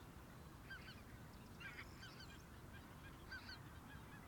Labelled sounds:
Greater White-fronted Goose (Anser albifrons)
- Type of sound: call
- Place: Gmina Osieczna (near Wojnowice), leszczyński, Wielkopolskie, Poland
- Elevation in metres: 70
- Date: 2021-02-14 17:30
- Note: Meadows close to lake complex. Birds (at least 100) sitting in a mixed species flock on the meadow